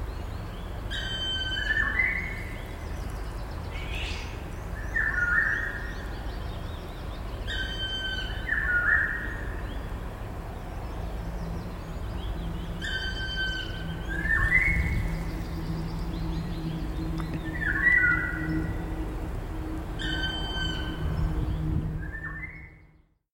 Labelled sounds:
Black Woodpecker (Dryocopus martius)
- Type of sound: call